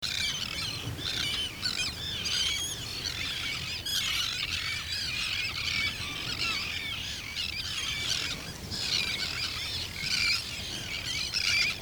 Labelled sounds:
Sandwich Tern (Thalasseus sandvicensis)
- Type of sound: call
- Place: Arles, Bouches-du-Rhone, Provence-Alpes-Côte d'Azur, France
- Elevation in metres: 0
- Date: 1992-07-20